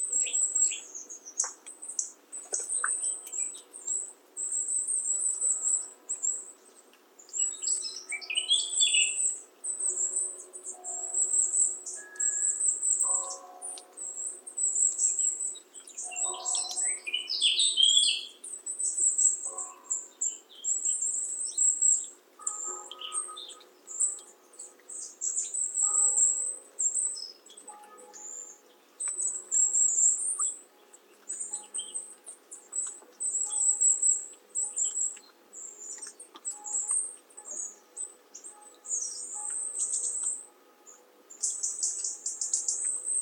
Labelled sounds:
Common Firecrest (Regulus ignicapilla)